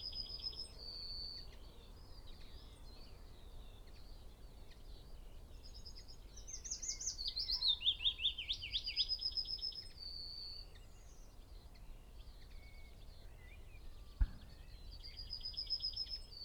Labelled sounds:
Willow Warbler (Phylloscopus trochilus)
- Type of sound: song